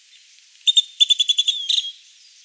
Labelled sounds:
Great-tailed Grackle (Quiscalus mexicanus)
- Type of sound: call
- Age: adult
- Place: Mexico City, Federal District, laguna de San Gregorio Atpulco, Mexico
- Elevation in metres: 2200
- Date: 2020-07-20 17:30